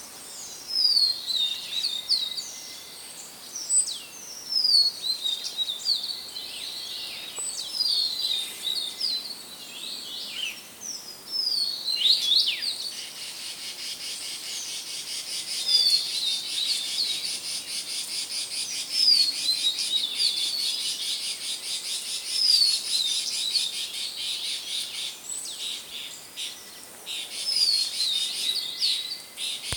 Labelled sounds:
Taiwan Vivid Niltava (Niltava vivida)
- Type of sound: song
- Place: Haiduan Township, Taitung County, Taiwan
- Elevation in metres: 2300
- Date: 2023-03-30 06:30